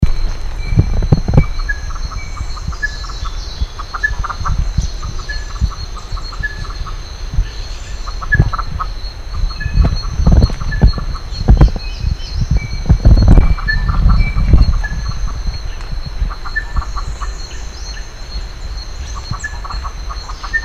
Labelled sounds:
Song Wren (Cyphorhinus phaeocephalus)
- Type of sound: song
- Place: Puentes Colgantes, Arenal, San Carlos, Alajuela, Costa Rica
- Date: 2009-09-09 7:26